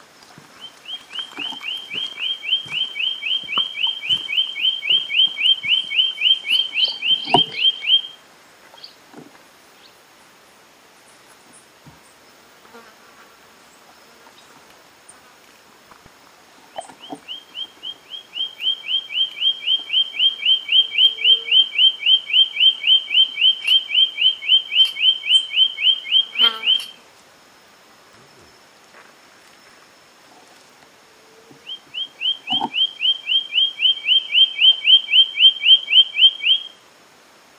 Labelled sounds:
Grey-chested Greenlet (Hylophilus semicinereus)
- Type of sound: song
- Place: Sinop, Cascalheiras - Mato Grosso, Brazil
- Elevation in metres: 340
- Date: 2022-09-19 8:51